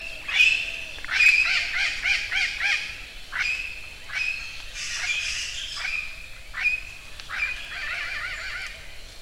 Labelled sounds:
Lilac-crowned Amazon (Amazona finschi)
- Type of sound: call
- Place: Singayta, San Blas, Nayarit, Mexico
- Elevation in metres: 50
- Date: 2002-03-31 07:30
- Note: ID certainty 100%. (Archiv. tape 144 side B track 25 seq. A)